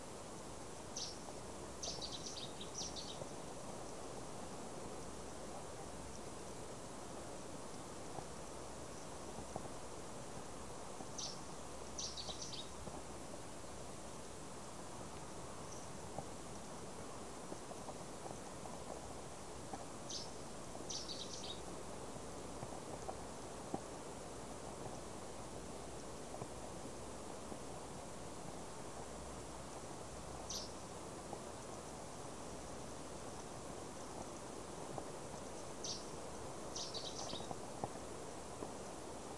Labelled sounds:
Cetti's Warbler (Cettia cetti)
- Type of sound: song